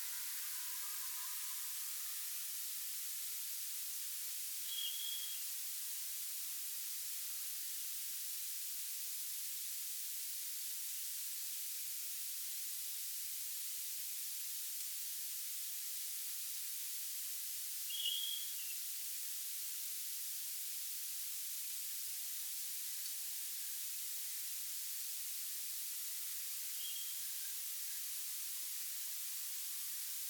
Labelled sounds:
Water Rail (Rallus aquaticus)
- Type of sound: nocturnal flight call
- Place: Abcoude, De Ronde Venen, Utrecht, Netherlands
- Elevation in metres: 0
- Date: 2020-06-18 01:30
- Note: a Gull may be